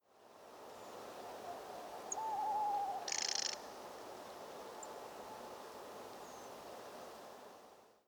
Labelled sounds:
Mistle Thrush (Turdus viscivorus)
- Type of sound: nocturnal flight call
- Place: Tarnos, Landes, Nouvelle-Aquitaine, France
- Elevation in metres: 40
- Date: 2021-11-06 03:57